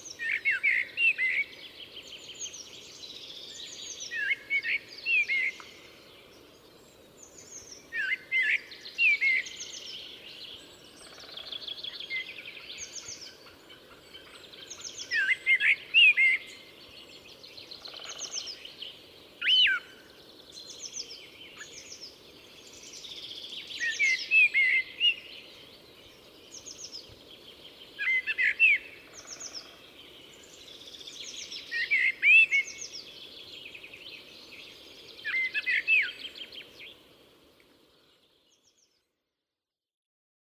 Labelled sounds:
Common Blackbird (Turdus merula)